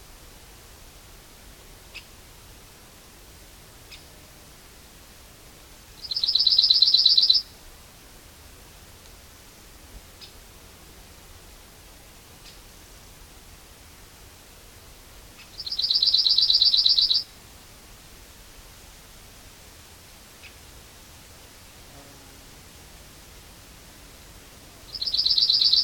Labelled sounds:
Cirl Bunting (Emberiza cirlus)
- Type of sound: song